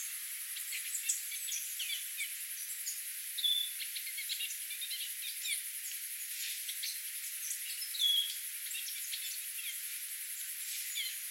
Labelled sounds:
Chestnut-breasted Chlorophonia (Chlorophonia pyrrhophrys)
- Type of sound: song